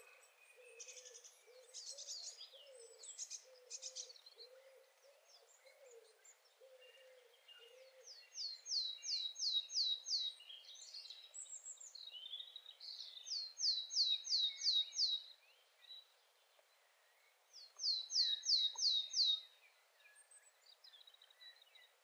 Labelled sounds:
Willow Tit (Poecile montanus)
- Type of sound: song